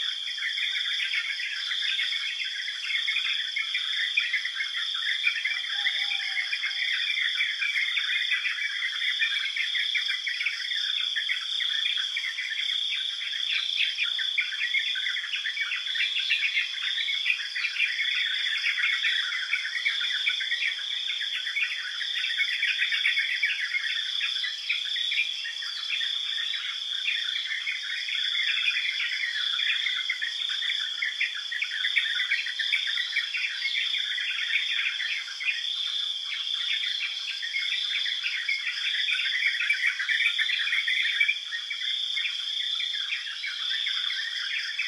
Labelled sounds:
Yellow-vented Bulbul (Pycnonotus goiavier)